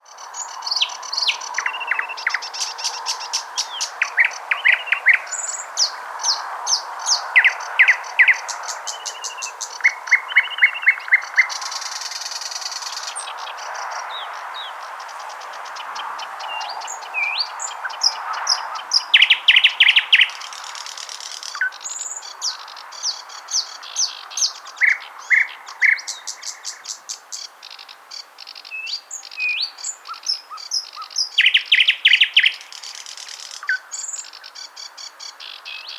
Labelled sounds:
Thrush Nightingale (Luscinia luscinia)
- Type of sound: song
- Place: Hammarö Municipality, Värmlands län, Sweden
- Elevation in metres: 50
- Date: 2020-05-16 02:40